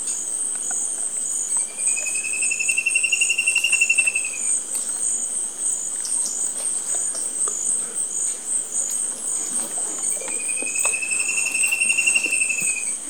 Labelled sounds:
Humaita Antbird (Myrmelastes humaythae)
- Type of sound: song
- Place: Linha C-30, Canutama, AM, Brazil
- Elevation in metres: 90
- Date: 2018-07-27 15:00